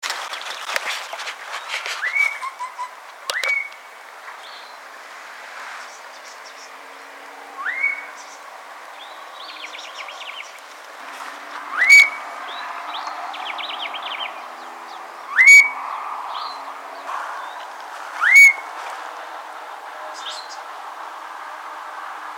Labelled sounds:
Southern Boubou (Laniarius ferrugineus)
- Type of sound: song
- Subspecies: ferrugineus
- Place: Harold Porter Botanical Gardens, Betty's Bay, South Africa
- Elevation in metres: 30
- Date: 2013-01-27 09:00